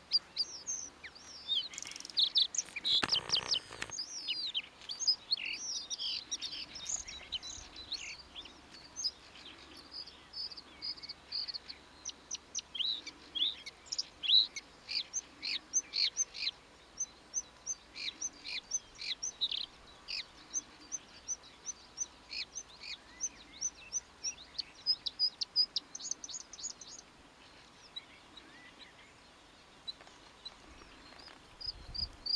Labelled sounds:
Bluethroat (Luscinia svecica)
- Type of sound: song